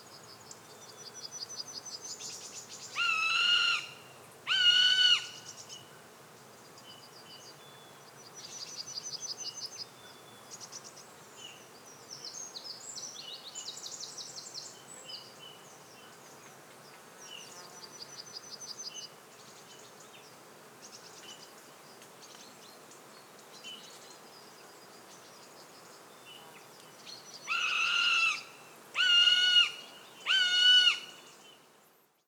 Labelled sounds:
Common Buzzard (Buteo buteo)
- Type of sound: begging call